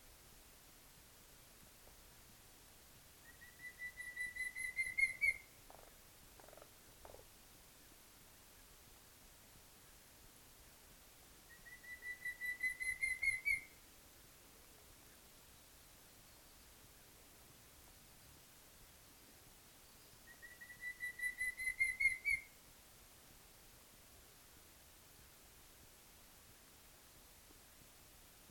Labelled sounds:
Speckle-breasted Antpitta (Cryptopezus nattereri)
- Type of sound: song